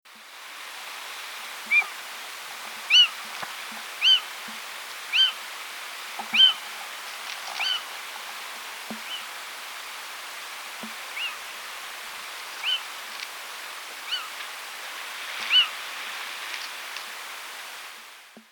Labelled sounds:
Little Owl (Athene noctua)
- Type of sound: call
- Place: Purbeck, Dorset, England, United Kingdom
- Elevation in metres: 40